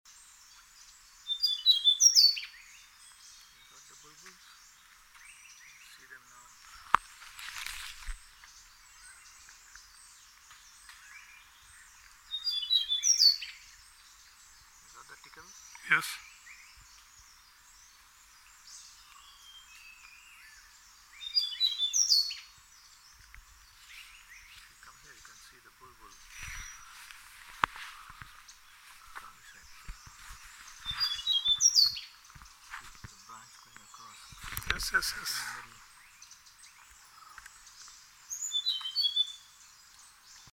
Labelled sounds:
Tickell's Blue Flycatcher (Cyornis tickelliae)
- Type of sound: song
- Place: Bondla Wildlife Sanctuary, North Goa, Goa, India
- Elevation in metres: 320
- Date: 2017-12-13 10:30